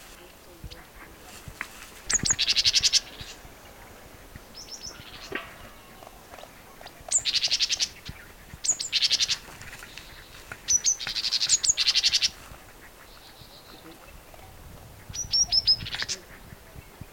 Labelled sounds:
White-naped Tit (Machlolophus nuchalis)
- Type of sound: call, song
- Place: Balachod Nani, Kutch, Gujarat, India
- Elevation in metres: 130
- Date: 2012-02-17 17:00
- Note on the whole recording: Two excited birds in treetops. Phot Mahadew Forest